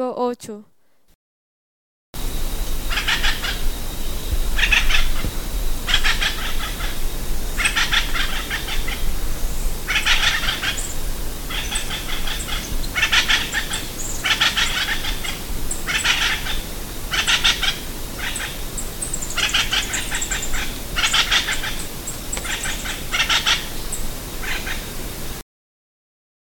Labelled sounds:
Acorn Woodpecker (Melanerpes formicivorus)
- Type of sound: song